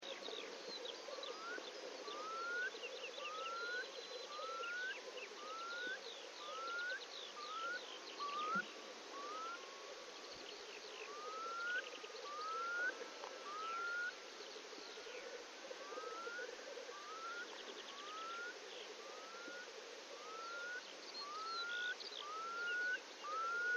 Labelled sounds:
Eurasian Whimbrel (Numenius phaeopus)
- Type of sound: call, song
- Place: Sokas, Latvia
- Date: 2010-05-03 07:00